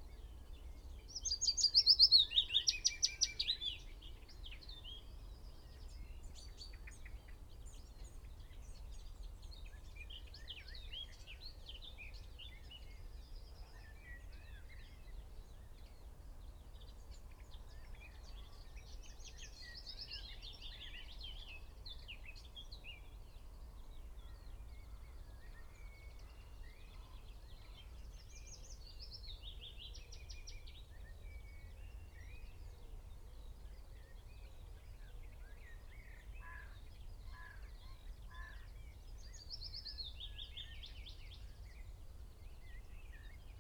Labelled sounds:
Willow Warbler (Phylloscopus trochilus)
- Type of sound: song